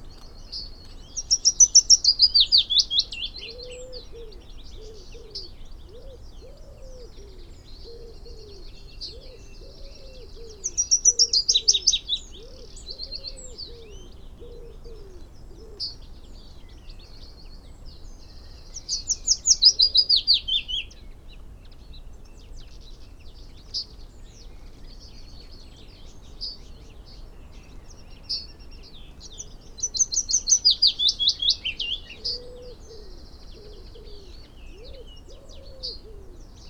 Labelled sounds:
Willow Warbler (Phylloscopus trochilus)
- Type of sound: song